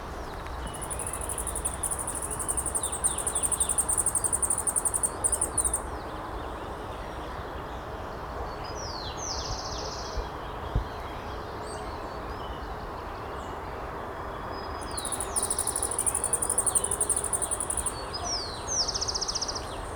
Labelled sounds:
Glittering-bellied Emerald (Chlorostilbon lucidus)